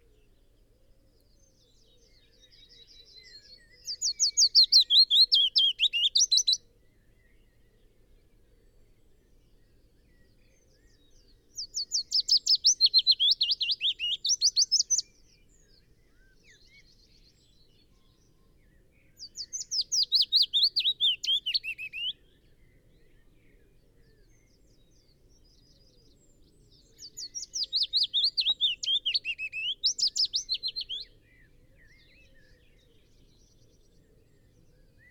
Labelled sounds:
Willow Warbler (Phylloscopus trochilus)
- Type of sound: song